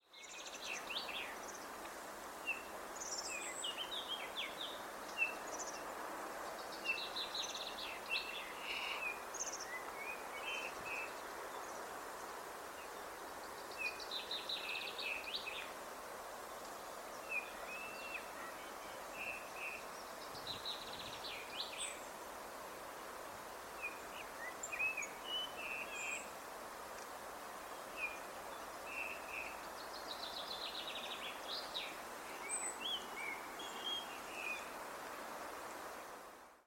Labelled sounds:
Eurasian Bullfinch (Pyrrhula pyrrhula)
- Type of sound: flight call
- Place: Estuário do Âncora, Caminha, Viana do Castelo, Portugal
- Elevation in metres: 0
- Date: 2023-03-03 10:22